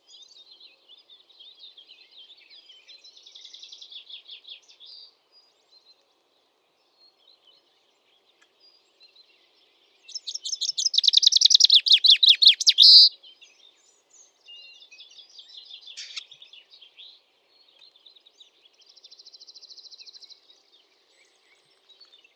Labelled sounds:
Red-backed Shrike (Lanius collurio)
- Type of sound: song